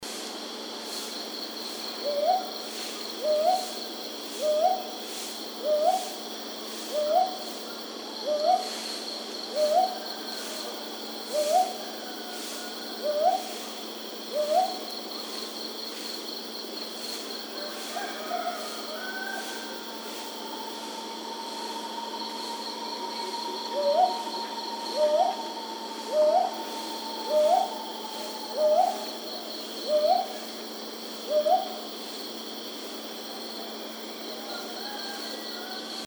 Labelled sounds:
Brown Hawk-Owl (Ninox scutulata)
- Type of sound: song
- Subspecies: burmanica
- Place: Cát Tiên National Park, Tân Phú, Dong Nai, Vietnam
- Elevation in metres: 140
- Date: 2014-03-15 05:20